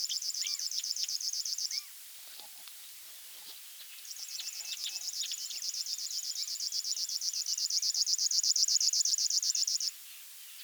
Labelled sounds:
River Warbler (Locustella fluviatilis)
- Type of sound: song